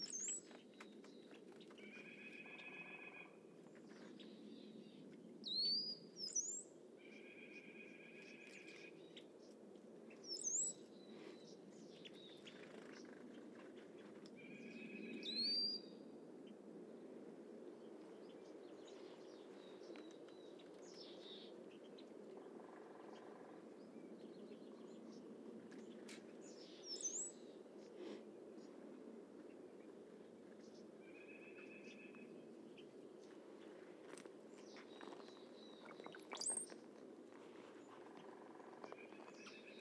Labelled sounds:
White-breasted Nuthatch (Sitta carolinensis)